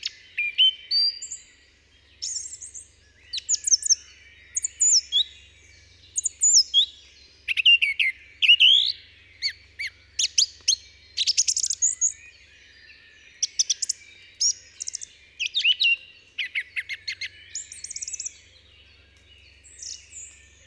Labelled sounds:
Song Thrush (Turdus philomelos)
- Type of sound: song